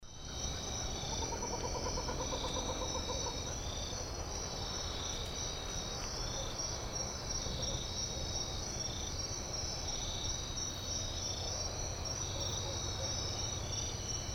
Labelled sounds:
Pacific Screech Owl (Megascops cooperi)
- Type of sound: song
- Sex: female, male
- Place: Zamorano University campus, aquaculture area, San Antonio de Oriente, Francisco Morazan, Honduras
- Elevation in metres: 750
- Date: 2014-11-09 17:30
- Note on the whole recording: The owls call only during the first 23 seconds of the recording